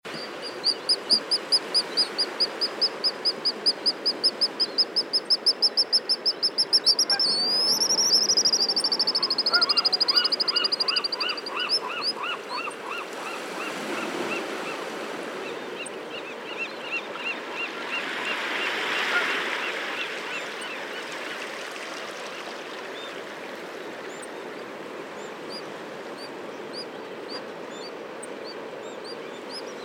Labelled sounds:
Pigeon Guillemot (Cepphus columba)
- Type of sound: call, song
- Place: Mendocino, Mendocino County, California, United States
- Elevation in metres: 10
- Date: 2015-07-11 09:56
- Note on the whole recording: Birds singing just below seaside cliffs at the outermost point at Mendo